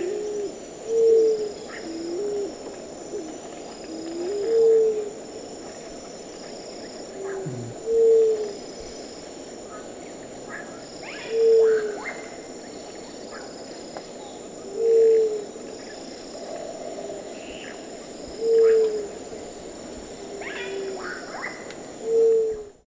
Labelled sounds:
Grey-fronted Dove (Leptotila rufaxilla)
- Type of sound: song